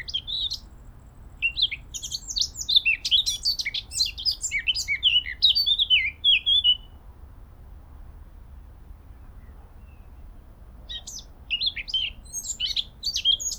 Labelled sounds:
Eurasian Blackcap (Sylvia atricapilla)
- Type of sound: song